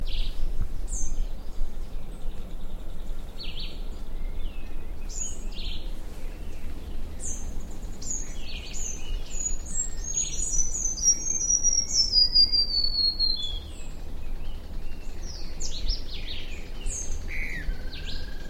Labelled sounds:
White-rimmed Warbler (Myiothlypis leucoblephara)
- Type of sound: song
- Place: Estação Ecológica Mata Preta, Abelardo Luz, Santa Catarina, Brazil
- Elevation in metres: 900
- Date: 2013-12-06 08:30